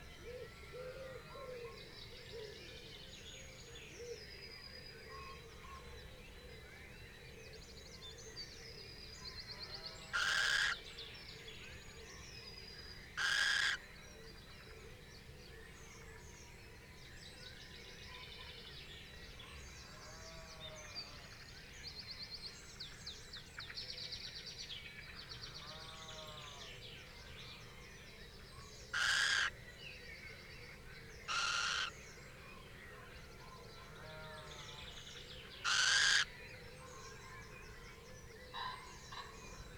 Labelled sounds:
Little Owl (Athene noctua)
- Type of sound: call